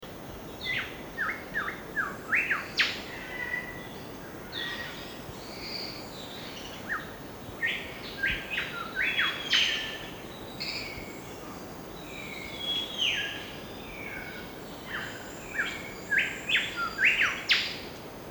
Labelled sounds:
Oriole Whistler (Pachycephala orioloides)
- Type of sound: song
- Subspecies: orioloides
- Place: Vundutara-Pavora River, Choisul, Solomon Islands
- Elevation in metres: 50